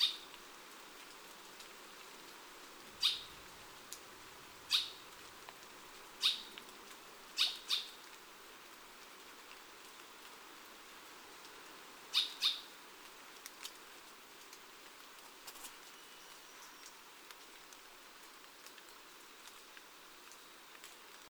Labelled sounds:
Rufous Scrubbird (Atrichornis rufescens)
- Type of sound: song